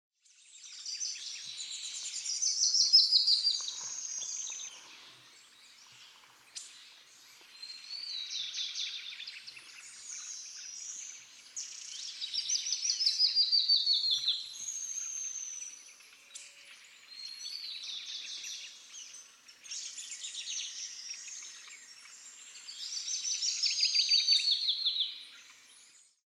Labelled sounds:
Pale-legged Warbler (Myiothlypis signata)